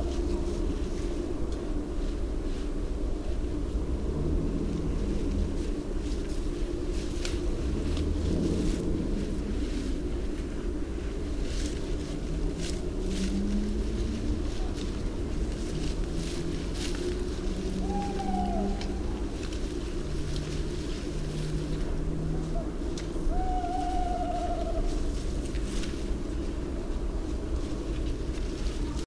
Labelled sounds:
Tawny Owl (Strix aluco)
- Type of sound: song